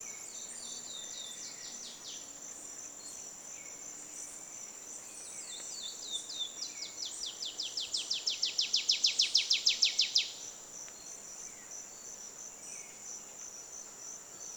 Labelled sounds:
Buff-rumped Warbler (Myiothlypis fulvicauda)
- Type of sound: song
- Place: Reserva Natural Cañon del Río Claro “ El Refugio”, Antioquia, Colombia
- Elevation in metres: 350
- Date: 2012-09-08 08:10
- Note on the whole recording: Borde de bosque..Reference:OHM100B2